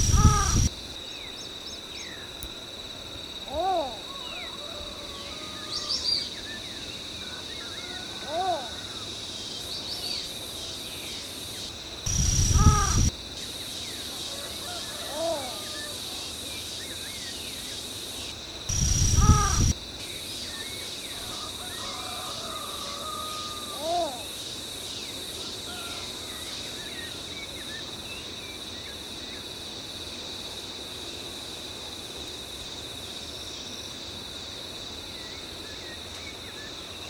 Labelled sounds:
Least Bittern (Ixobrychus exilis)
- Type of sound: call